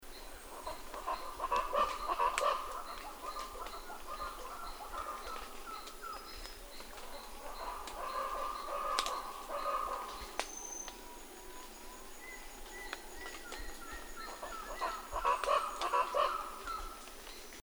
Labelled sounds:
Little Chachalaca (Ortalis motmot)
- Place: Saracá Taquera National Forest, State of Pará, Brazil
- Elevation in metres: 170
- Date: 2020-11-10 06:00